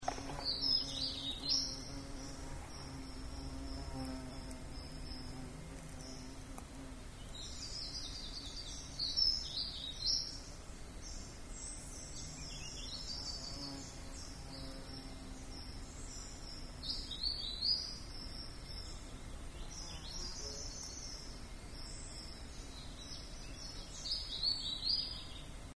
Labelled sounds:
Citrine Canary-flycatcher (Culicicapa helianthea)
- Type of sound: song
- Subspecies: helianthea
- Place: Sulawesi: nr Molino, Lompobattang Mts, Indonesia
- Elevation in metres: 1200
- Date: 2011-08-27 08:20